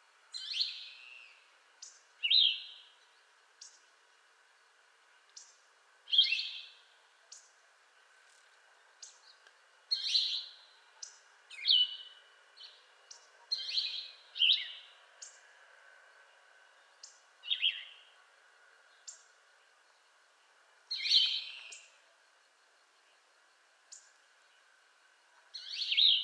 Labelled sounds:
Plumbeous Vireo (Vireo plumbeus)
- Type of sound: song